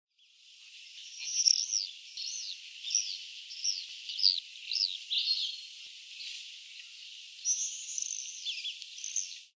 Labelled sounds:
African Black Swift (Apus barbatus)
- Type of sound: call
- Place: Xumeni Forest, Kwazulu-Natal, South Africa
- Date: 2014-10-29 09:00